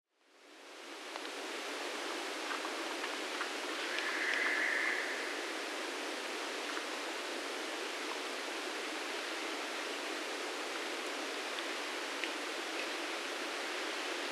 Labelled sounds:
Australian Masked Owl (Tyto novaehollandiae)
- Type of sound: call
- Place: Mummel Gulf National Park, New South Wales, Australia
- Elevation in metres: 1200
- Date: 2020-06-25 23:00
- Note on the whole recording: Distant bird calling, picked up on remote recorder